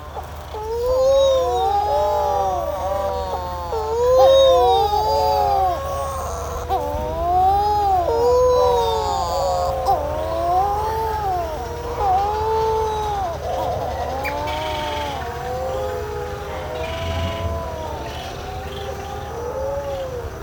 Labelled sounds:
Wedge-tailed Shearwater (Ardenna pacifica)
- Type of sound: song
- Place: Coral Sea, Gladstone Regional, Queensland, Australia
- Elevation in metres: 10
- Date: 2023-11-06 20:30